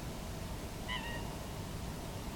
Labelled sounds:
Eurasian Coot (Fulica atra)
- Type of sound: nocturnal flight call
- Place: Hasselt, Zwartewaterland, Overijssel, Netherlands
- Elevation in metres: 0
- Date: 2019-11-01 04:00